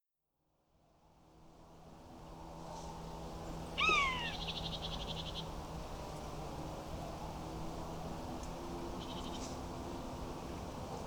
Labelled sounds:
Eurasian Jay (Garrulus glandarius)
- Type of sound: call, imitation
- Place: Cirigliano, Province of Matera, Basilicata, Italy
- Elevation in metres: 1000
- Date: 2023-08-11 16:03